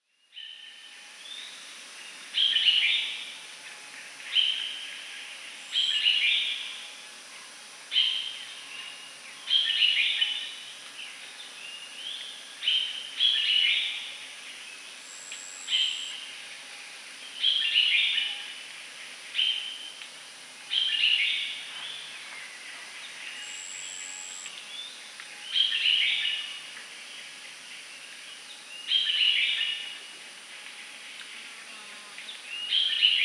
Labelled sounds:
Ashy Bulbul (Hemixos flavala)
- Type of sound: song
- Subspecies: hildebrandi
- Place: Kaeng Krachan National Park, KM 26-29, Phetchaburi, Thailand
- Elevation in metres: 900
- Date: 2017-12-12 08:30